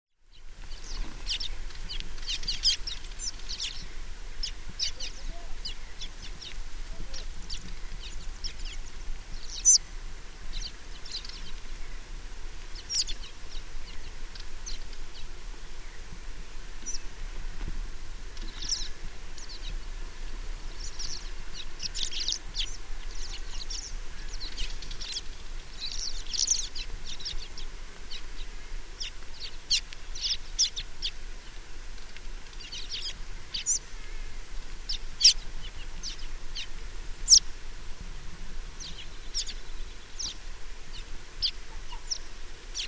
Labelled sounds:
Mascarene Martin (Phedina borbonica)
- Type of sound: call
- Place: Bemanevika, Mahajanga, Madagascar
- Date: 2012-10-07 17:00